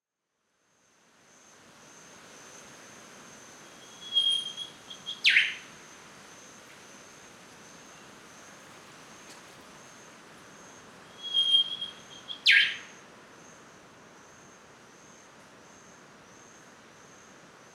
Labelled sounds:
Tongan Whistler (Pachycephala jacquinoti)
- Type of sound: song
- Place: Utungake, Vava'u, Tonga
- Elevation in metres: 40
- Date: 2017-05-09 10:30